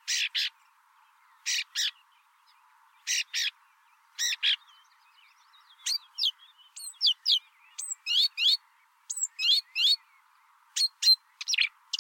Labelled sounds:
Marsh Warbler (Acrocephalus palustris)
- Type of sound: song